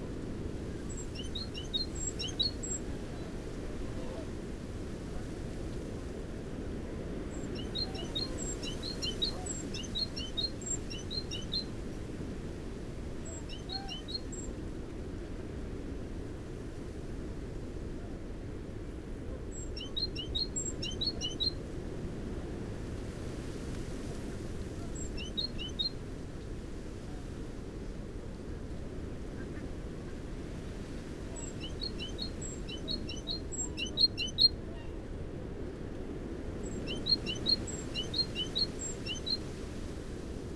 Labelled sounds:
Great Tit (Parus major)
- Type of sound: call